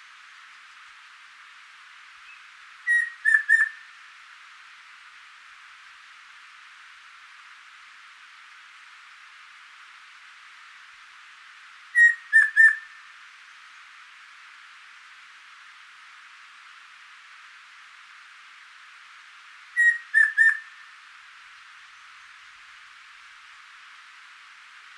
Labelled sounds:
Bay Antpitta (Grallaria capitalis)
- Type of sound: song